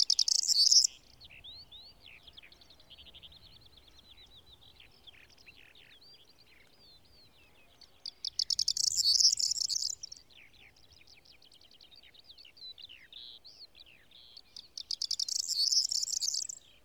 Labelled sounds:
Corn Bunting (Emberiza calandra)
- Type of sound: song